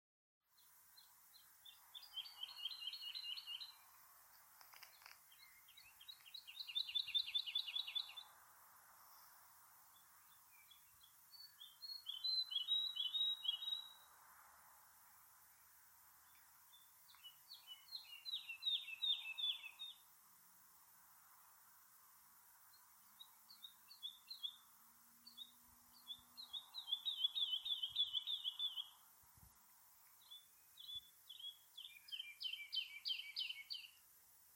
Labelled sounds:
Woodlark (Lullula arborea)
- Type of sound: song
- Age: adult
- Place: Foz do Sousa e Covelo (near Foz do Sousa), Gondomar, Porto, Portugal
- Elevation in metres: 120
- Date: 2021-04-11 16:30